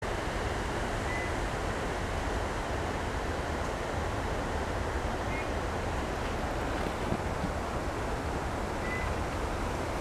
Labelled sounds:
Eurasian Bullfinch (Pyrrhula pyrrhula)
- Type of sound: call
- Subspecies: pyrrhula
- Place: Botanicheskiy sad (near Cheboksary), Gorod Cheboksary, Chuvashia Republic, Russian Federation
- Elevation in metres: 180
- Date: 2019-06-25 15:30